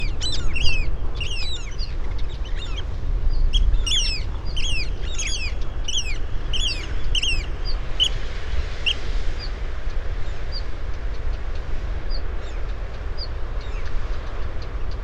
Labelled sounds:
Eurasian Oystercatcher (Haematopus ostralegus)
- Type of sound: call
- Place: Tory Island, County Donegal, County Donegal, Ireland
- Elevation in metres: 10
- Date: 2021-06-05 13:00